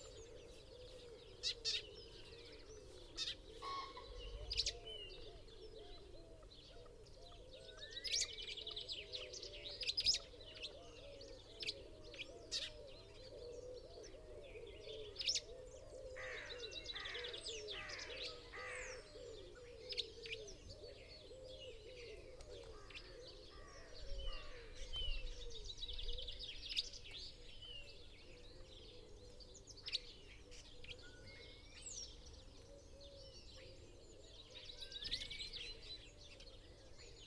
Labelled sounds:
Eurasian Tree Sparrow (Passer montanus)
- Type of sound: call